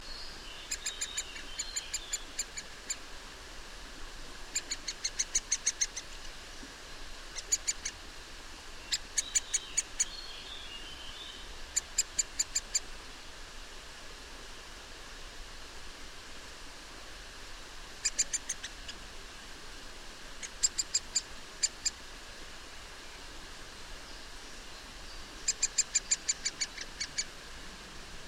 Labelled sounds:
Great Spotted Woodpecker (Dendrocopos major)
- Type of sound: begging call
- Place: Bonrepos, Hautes-Pyrénées, Occitanie, France
- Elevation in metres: 500
- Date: 2017-06-03 14:00
- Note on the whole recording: wildtronics mono amplified DR05 adult seen around